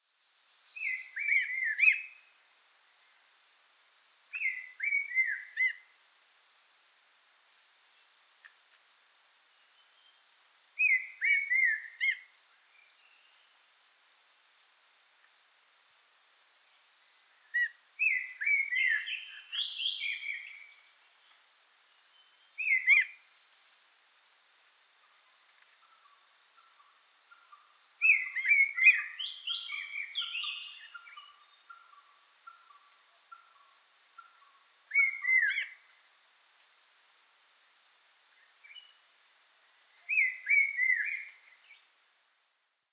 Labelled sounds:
Abbott's Babbler (Malacocincla abbotti)
- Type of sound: song
- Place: Konglor valley, Ban Gnang, Khammouane, Laos
- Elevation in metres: 200
- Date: 2022-12-28 07:45
- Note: Also a drongo sp. (Ashy?) in background